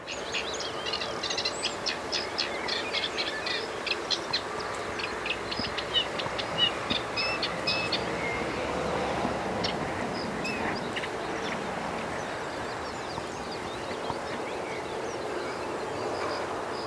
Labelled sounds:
Eurasian Reed Warbler (Acrocephalus scirpaceus)
- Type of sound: song
- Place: Cork, County Cork, Ireland
- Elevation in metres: 0
- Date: 2017-05-24 13:30